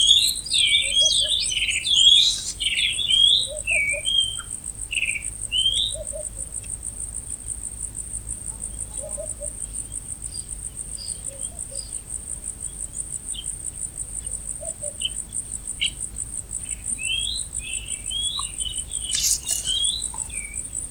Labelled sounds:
Anteater Chat (Myrmecocichla aethiops)
- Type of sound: song
- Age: adult
- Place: Mairi (near Maiduguri), Jere, Borno, Nigeria
- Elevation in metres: 320
- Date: 2021-10-31 16:00